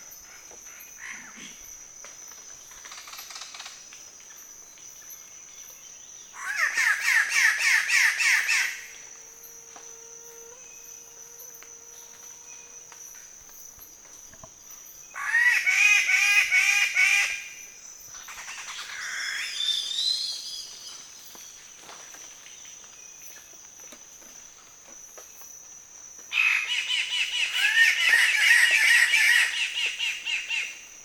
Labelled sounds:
Standardwing (Semioptera wallacii)
- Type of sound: song